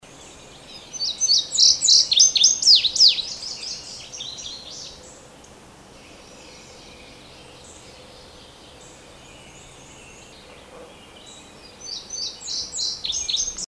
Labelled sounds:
Indigo Bunting (Passerina cyanea)
- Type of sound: song
- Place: Cross Mountain, Norris, Tenessee, United States
- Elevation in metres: 800
- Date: 2013-05-22 10:00